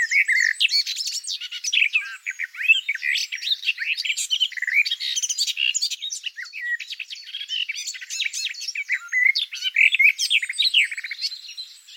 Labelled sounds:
Garden Warbler (Sylvia borin)
- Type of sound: song